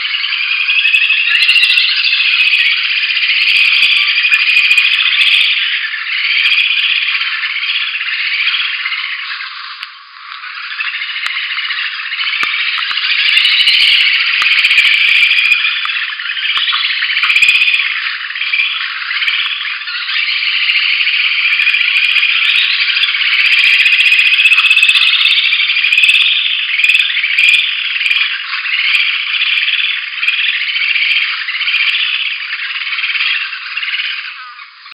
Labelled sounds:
Purus Jacamar (Galbalcyrhynchus purusianus)
- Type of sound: alarm call